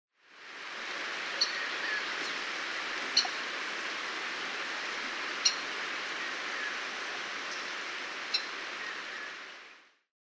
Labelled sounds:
Crested Kingfisher (Megaceryle lugubris)
- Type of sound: call
- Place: Gaula river, Nainital, Uttarakhand, India
- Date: 2019-04-14 17:30